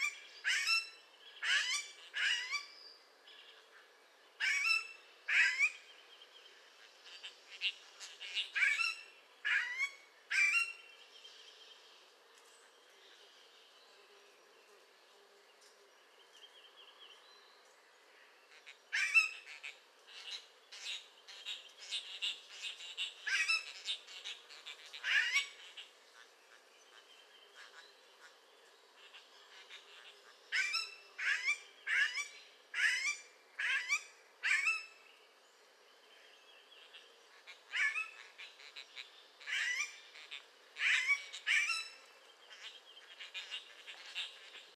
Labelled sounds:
Mexican Cacique (Cassiculus melanicterus)
- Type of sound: call